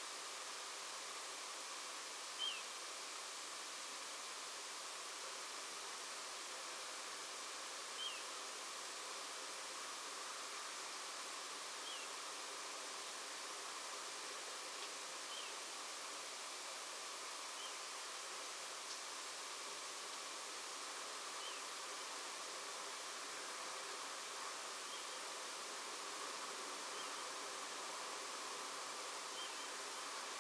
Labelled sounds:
Little Ringed Plover (Charadrius dubius)
- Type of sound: nocturnal flight call